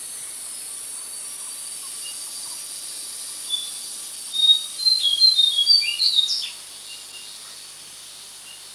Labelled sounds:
Lesser Shortwing (Brachypteryx leucophris)
- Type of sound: song
- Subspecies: wrayi
- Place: Bishop Trail (near Fraser's Hill), Pahang, Malaysia
- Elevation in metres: 1300
- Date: 1988-04-04 12:15